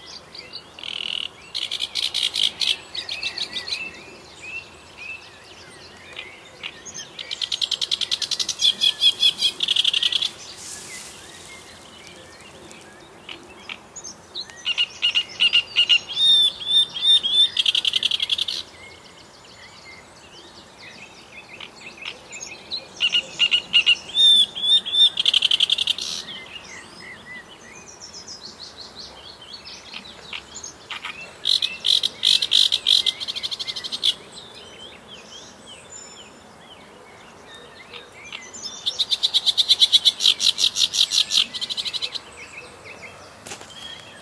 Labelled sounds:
Great Reed Warbler (Acrocephalus arundinaceus)
- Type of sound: song